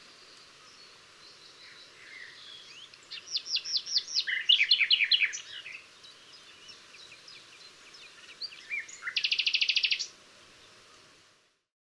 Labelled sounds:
Common Nightingale (Luscinia megarhynchos)
- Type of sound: song